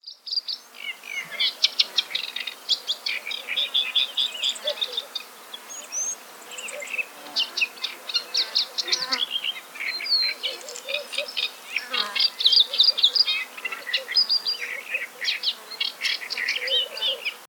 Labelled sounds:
African Reed Warbler (Acrocephalus baeticatus)
- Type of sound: song
- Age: adult
- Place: City of Matlosana (near Klerksdorp), Southern DC, North West, South Africa
- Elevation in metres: 1300
- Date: 2022-02-20 16:30
- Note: Bird singing from weedy area